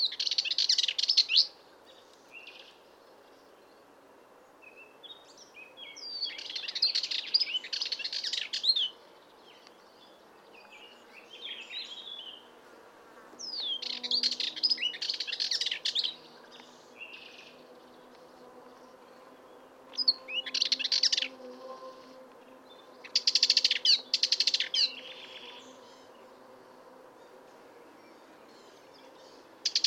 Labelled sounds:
Sardinian Warbler (Curruca melanocephala)